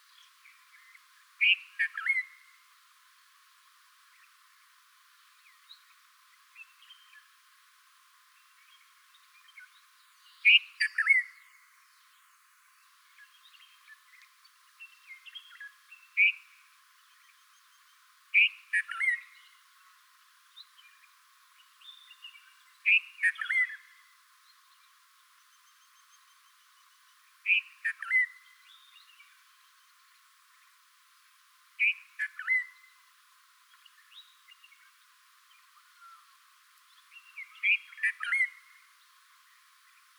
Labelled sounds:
Red-vented Bulbul (Pycnonotus cafer)